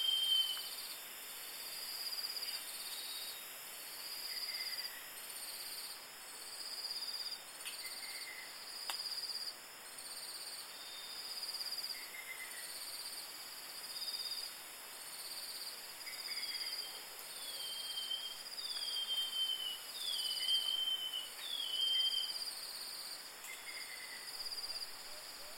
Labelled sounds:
Brown-headed Greenlet (Hylophilus brunneiceps)
- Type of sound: song